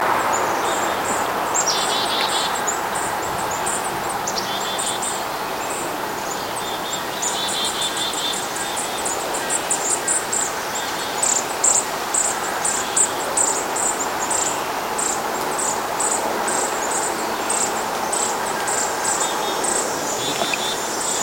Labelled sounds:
Black-capped Chickadee (Poecile atricapillus)
- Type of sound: song
- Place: Kennebec Road, Hampden, Penobscot County, Maine, United States
- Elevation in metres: 60
- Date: 2017-07-22 10:09